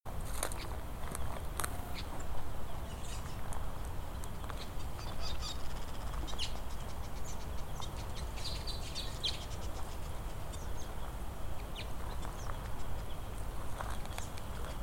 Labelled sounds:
Village Weaver (Ploceus cucullatus)
- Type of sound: call, song
- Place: Kitwe Tailings Dam, Kitwe, Copperbelt, Zambia
- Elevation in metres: 1200
- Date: 2013-10-31 17:00